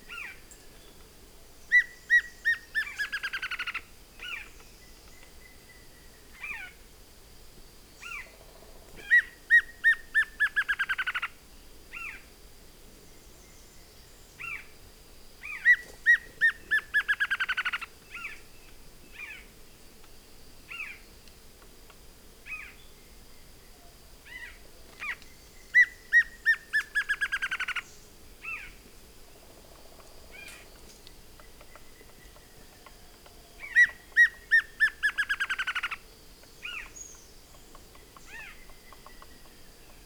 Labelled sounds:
Plain Antvireo (Dysithamnus mentalis)